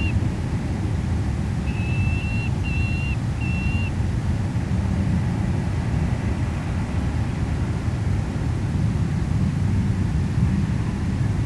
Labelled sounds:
Peregrine Falcon (Falco peregrinus)
- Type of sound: flight call